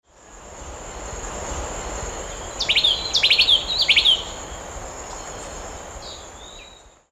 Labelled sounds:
Bay Wren (Cantorchilus nigricapillus)
- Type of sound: song
- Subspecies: connectens
- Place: Esmeraldas: Playa de Oro, village and vicinity, Río Santiago, Ecuador
- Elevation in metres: 60